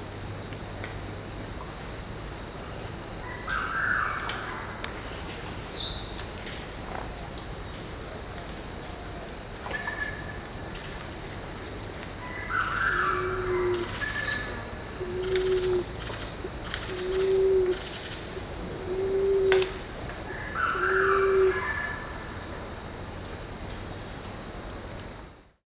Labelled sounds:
Common Emerald Dove (Chalcophaps indica)
- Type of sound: song